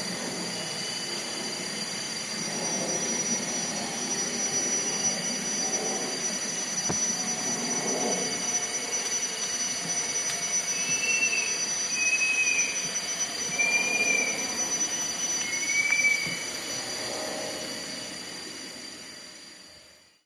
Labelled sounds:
Crested Partridge (Rollulus rouloul)
- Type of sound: song